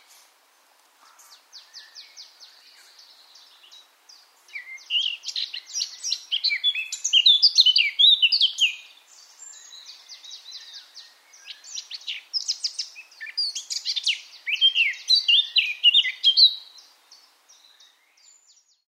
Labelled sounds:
Eurasian Blackcap (Sylvia atricapilla)
- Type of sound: song